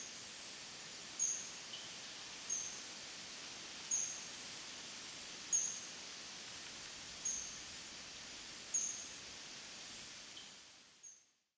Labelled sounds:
Azure Kingfisher (Ceyx azureus)
- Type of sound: call